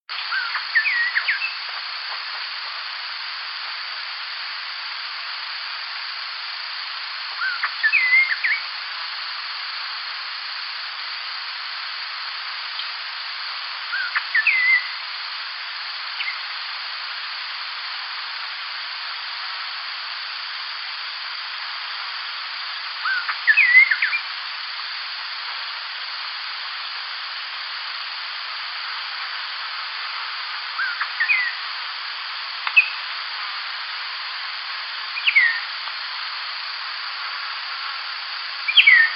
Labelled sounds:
Red-winged Starling (Onychognathus morio)
- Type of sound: song
- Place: Ukami Forest, Udzungwa Mts, Iringa Region, Tanzania
- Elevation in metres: 1600
- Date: 2003-03-20
- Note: This ID of this recording has not yet been independently confirmed Certainty ID: ? %. After uploading I became in doubt and think now that it might be the Slender-billed Starling (Onychognathus tenuirostris). Birds seen but not too well. Have tried to matched it with other starlings records of know species identity but have not found, any so far, to match. Used filter in order to remove the many sounds from insects. Changed Is to Red-winged starling following James Bradley's advice